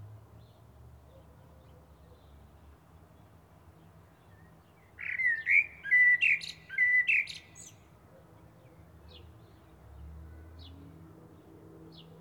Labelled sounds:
Common Blackbird (Turdus merula)
- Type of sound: song